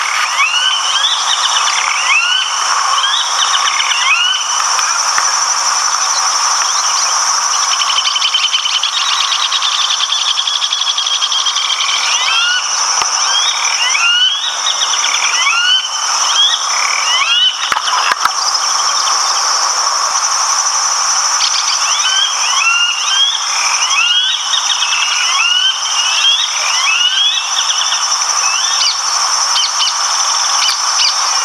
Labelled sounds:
Blackish Rail (Pardirallus nigricans)
- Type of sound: song
- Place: Lajeado, Lajeado, Rio Grande do Sul, Rio Grande do Sul, Brazil
- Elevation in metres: 30
- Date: 2014-07-05 10:30